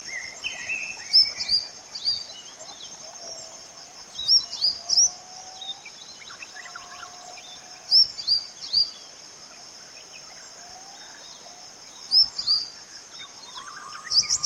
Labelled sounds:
Red-throated Sunbird (Anthreptes rhodolaemus)
- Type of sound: call
- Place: Kalimantan, central; near Batu Enpa, Indonesia
- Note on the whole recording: Previously published on AVoCet as AV4148. Certainty: not specifically indicated; recordist normally sees birds recorded and indicates if any question. ID determined by: slightly less than 100%. GPS: very rough estimate; Kalimantan centroid. Noise reduction. Recorded 24-Aug-1990 or later